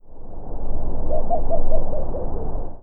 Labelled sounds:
White-throated Tapaculo (Scelorchilus albicollis)
- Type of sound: song
- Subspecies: albicollis
- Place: G-21 -- Curva 20, Chile
- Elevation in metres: 1900
- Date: 2019-08-25 11:30